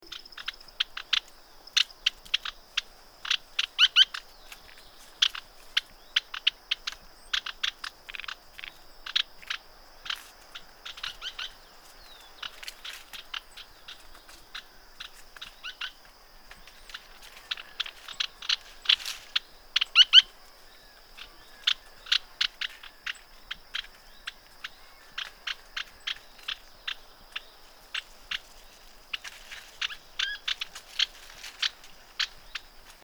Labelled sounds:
Azara's Spinetail (Synallaxis azarae)
- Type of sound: call
- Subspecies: infumata
- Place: Bosque Shollet, Villa Rica-Oxapampa Road, Pasco, Peru
- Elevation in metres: 2200
- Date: 2011-09-28 07:00
- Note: natural vocalization; calls from one of a pair in roadside scrub